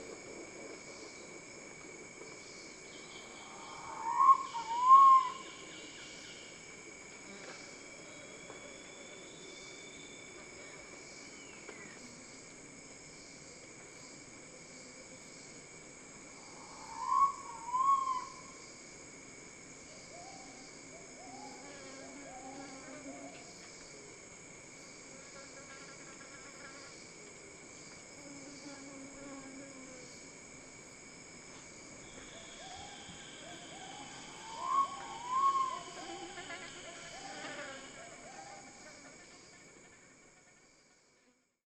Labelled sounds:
North Moluccan Pitta (Erythropitta rufiventris)
- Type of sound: song